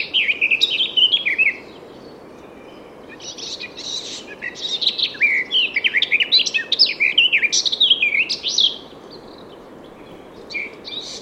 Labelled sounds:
Garden Warbler (Sylvia borin)
- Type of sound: song